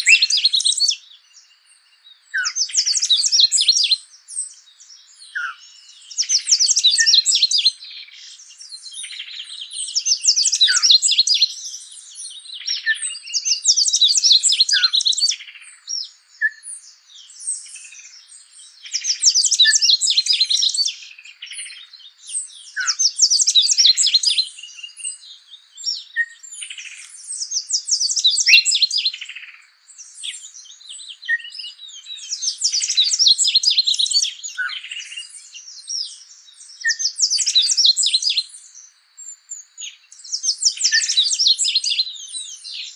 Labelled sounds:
Black-striped Sparrow (Arremonops conirostris)
- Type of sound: song